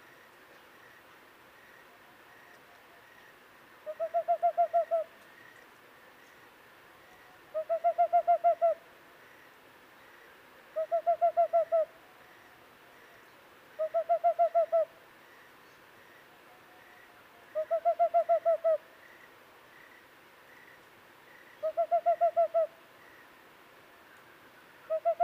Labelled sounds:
Whiskered Screech Owl (Megascops trichopsis)
- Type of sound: song